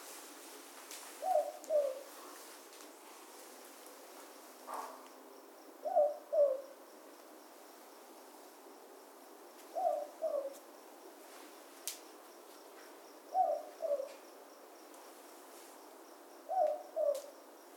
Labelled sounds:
Australian Boobook (Ninox boobook)
- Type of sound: call
- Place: Mount Hawthorn, City of Vincent, Western Australia, Australia
- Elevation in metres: 30
- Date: 2023-07-11 22:00